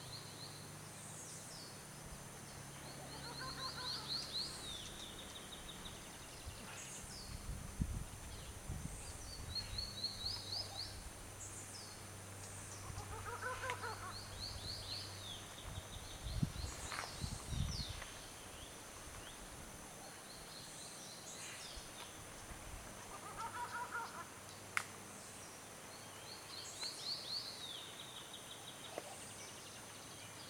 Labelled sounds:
Laughing Falcon (Herpetotheres cachinnans)
- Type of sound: flight call
- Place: Amatique Bay Resort & Marina, Izabal, Guatemala
- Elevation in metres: 10
- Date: 2015-07-19 08:00
- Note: While flying